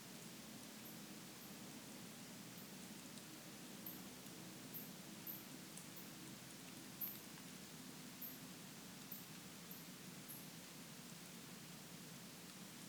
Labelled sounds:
Tawny Owl (Strix aluco)
- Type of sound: song